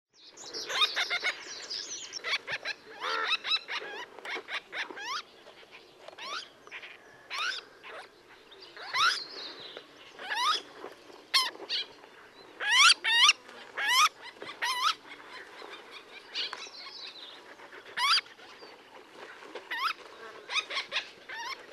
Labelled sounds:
Greater Kestrel (Falco rupicoloides)
- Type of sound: call
- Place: Engikaret Lark plains woodland edge, Arusha, Tanzania
- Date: 2019-10-30 10:30
- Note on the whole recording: Calls of two birds chasing a Pied Crow